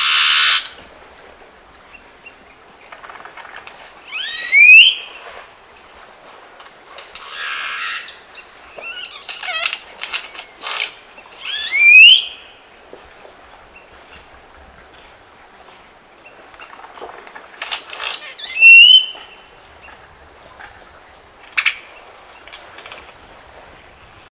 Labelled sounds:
Great-tailed Grackle (Quiscalus mexicanus)
- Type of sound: song